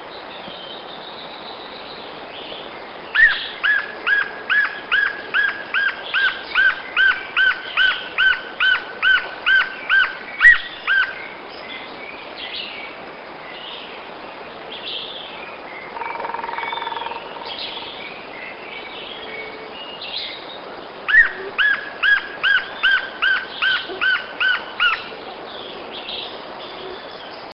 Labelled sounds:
Green-barred Woodpecker (Colaptes melanochloros)